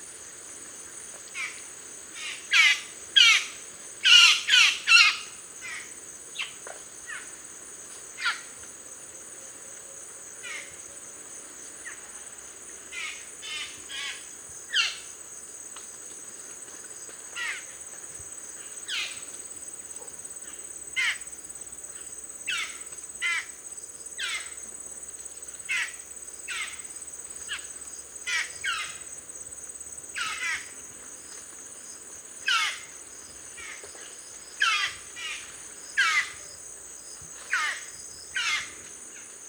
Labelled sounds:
Azure-naped Jay (Cyanocorax heilprini)
- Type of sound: call, song
- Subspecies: hafferi
- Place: Canutama, Amazonas, Brazil
- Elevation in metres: 90
- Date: 2023-09-28 17:00